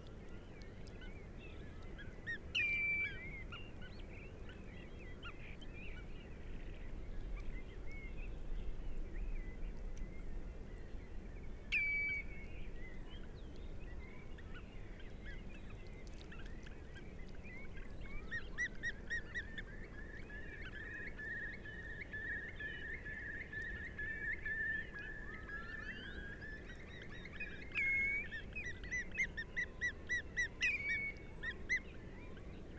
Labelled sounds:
Eurasian Curlew (Numenius arquata)